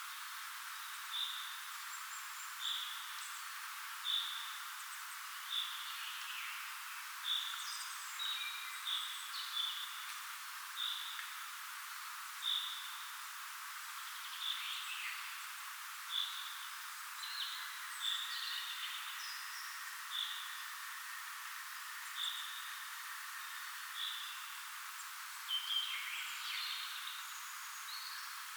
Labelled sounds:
Common Chaffinch (Fringilla coelebs)